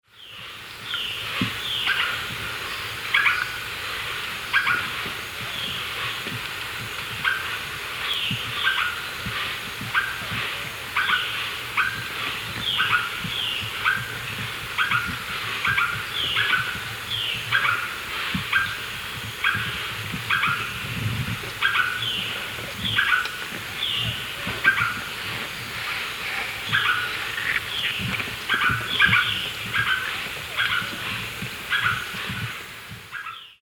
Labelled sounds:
Plumbeous Antbird (Myrmelastes hyperythrus)
- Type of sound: call
- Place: Orellana: Laguna Añangu ('Napo Wildlife Center'), s-bank Río Napo, Ecuador
- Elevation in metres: 230
- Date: 1995-01-10 11:20